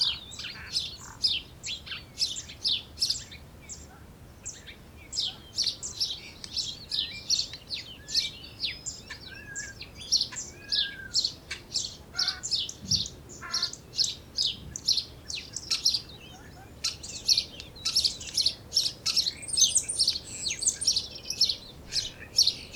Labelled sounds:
House Sparrow (Passer domesticus)
- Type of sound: call